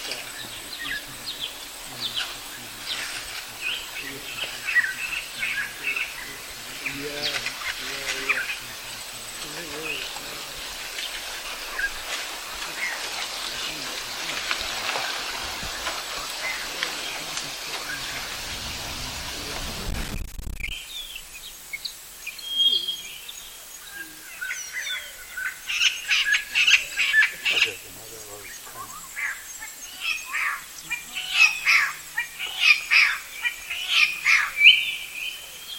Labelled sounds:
Grey Friarbird (Philemon kisserensis)